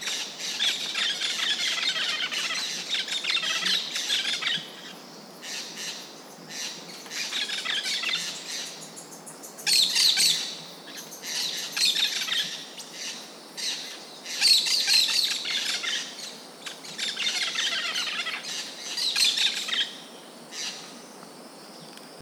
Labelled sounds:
Plain Parakeet (Brotogeris tirica)